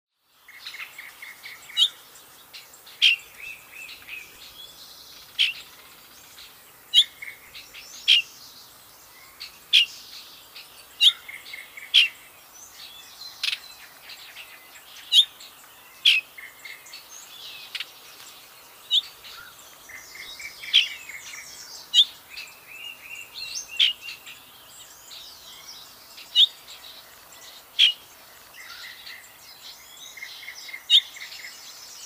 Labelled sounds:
Hooded Oriole (Icterus cucullatus)
- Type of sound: call
- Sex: male
- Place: Monument Rd and nearby trails, Tijuana River Valley, San Diego, California, United States
- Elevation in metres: 10
- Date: 2019-06-27 06:34